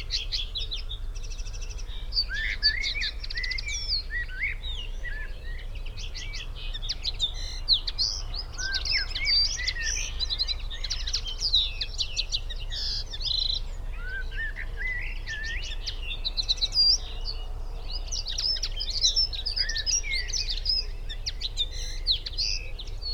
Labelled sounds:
Common Linnet (Linaria cannabina)